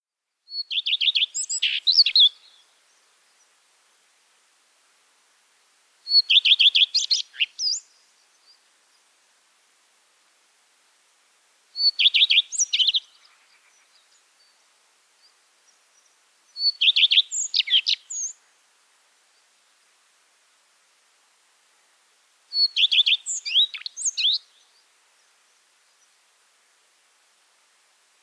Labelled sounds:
Common Redstart (Phoenicurus phoenicurus)
- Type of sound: song
- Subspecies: phoenicurus
- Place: Ili-Alatau national park, Almaty province, Kazakhstan
- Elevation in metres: 2750
- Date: 2014-05-18 06:00